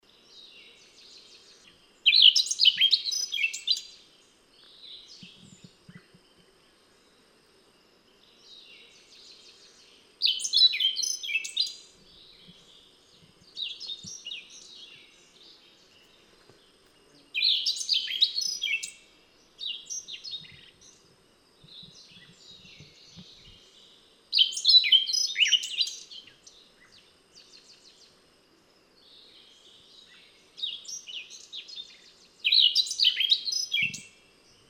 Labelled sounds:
Orange-billed Nightingale-Thrush (Catharus aurantiirostris)
- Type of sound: song
- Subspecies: clarus
- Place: Arroyo Hondo, Km 260 on Carretera 16 west of Yécora, Sonora, Mexico
- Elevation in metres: 1600
- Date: 2013-08-16 15:54
- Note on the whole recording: Individual No 2, 5th recording of it; interval shortened about 3:07